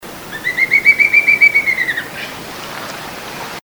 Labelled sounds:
Spot-breasted Antvireo (Dysithamnus stictothorax)
- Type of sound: song
- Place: Trail to Hotel do Ype, Itatiaia National Park, Rio de Janeiro, Brazil
- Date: 2007-09-17